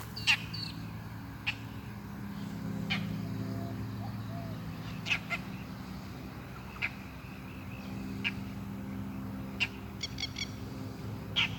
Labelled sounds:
Oriental Dollarbird (Eurystomus orientalis)
- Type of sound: call
- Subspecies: pacificus
- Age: adult
- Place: Brinkin, City of Darwin, Northern Territory, Australia
- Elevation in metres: 10
- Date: 2022-10-04 07:14